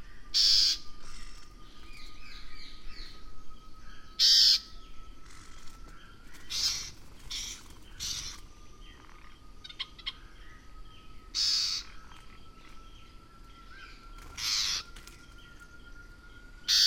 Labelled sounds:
Bahia Spinetail (Synallaxis cinerea)
- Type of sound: call, song
- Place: Boa Nova, BA - wet forest, Brazil
- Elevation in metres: 700
- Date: 2001-11-07 06:28
- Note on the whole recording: Humid forest - 2 birds